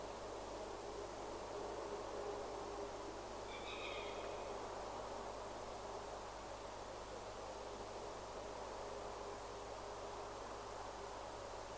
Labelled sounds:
Common Moorhen (Gallinula chloropus)
- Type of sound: nocturnal flight call
- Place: Põlde (near Kaasiku), Saue Parish, Harju maakond, Estonia
- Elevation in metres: 40
- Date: 2022-04-22 02:00